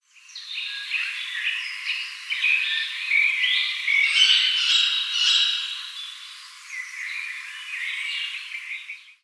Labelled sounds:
Tawny Owl (Strix aluco)
- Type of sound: call
- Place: Riesewohld, Dithmarschen, Schleswig-Holstein, VI, Germany
- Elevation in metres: 60
- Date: 2013-06-04 03:59